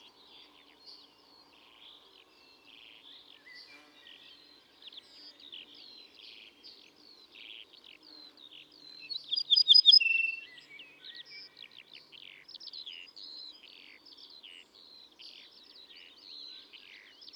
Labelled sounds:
Ortolan Bunting (Emberiza hortulana)
- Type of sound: song